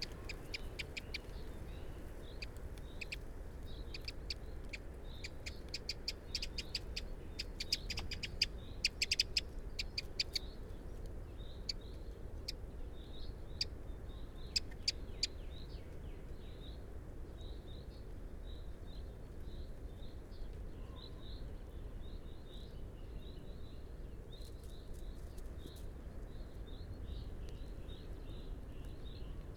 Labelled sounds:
Eurasian Wren (Troglodytes troglodytes)
- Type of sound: call